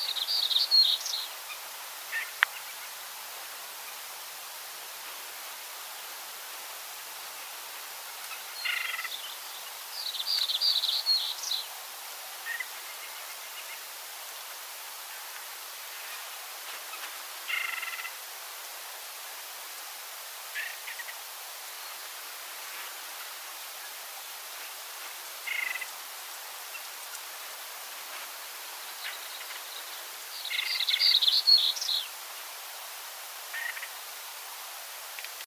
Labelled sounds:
Black-throated Grey Warbler (Setophaga nigrescens)
- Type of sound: song